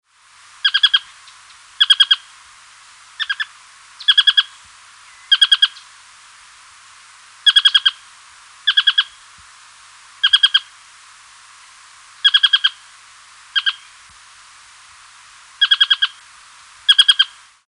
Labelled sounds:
Planalto Tapaculo (Scytalopus pachecoi)
- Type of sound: song
- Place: Reserva Yaguarundi, Misiones, Argentina
- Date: 2004-05-16